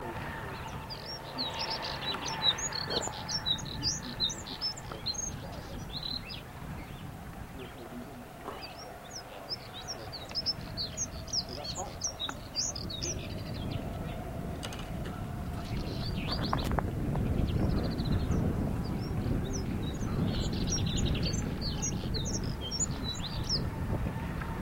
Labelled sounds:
Moussier's Redstart (Phoenicurus moussieri)
- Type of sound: song
- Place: Oukaïmeden, Al Haouz, Marrakech-Safi, Morocco
- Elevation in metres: 2600
- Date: 2017-04-02 13:00